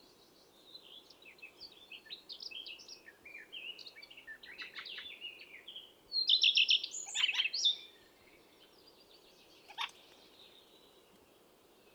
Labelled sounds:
Common Whitethroat (Curruca communis)
- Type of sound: song
- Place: Høsbjør, Ringsaker, County of Hedmark, Norway
- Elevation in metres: 150
- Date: 2018-05-26 06:13